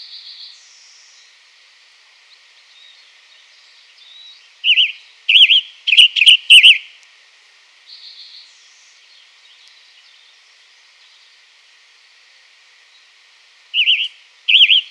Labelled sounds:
Flame-colored Tanager (Piranga bidentata)
- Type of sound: song